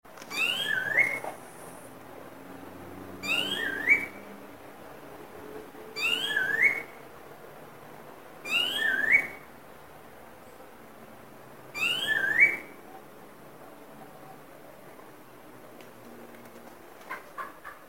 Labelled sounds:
Clay-colored Thrush (Turdus grayi)
- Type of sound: alarm call
- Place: Santa Ana, Santa Ana., El Salvador
- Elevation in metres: 750
- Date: 2016-05-22 06:30